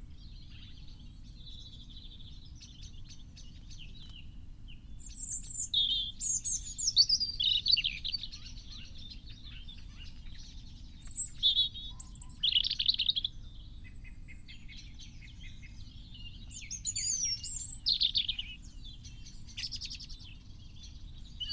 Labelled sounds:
European Robin (Erithacus rubecula)
- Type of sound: song